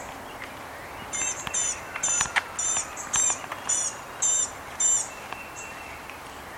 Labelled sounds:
Blue-grey Gnatcatcher (Polioptila caerulea)
- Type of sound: call
- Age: adult
- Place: Brookville Township (near Brookville), Franklin County, Indiana, United States
- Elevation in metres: 240
- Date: 2022-05-04 12:08
- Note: Along riparian corridor bordering a boat ramp parking lot